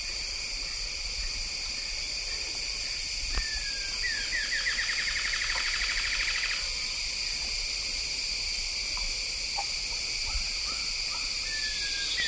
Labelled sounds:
Common Paradise Kingfisher (Tanysiptera galatea)
- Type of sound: song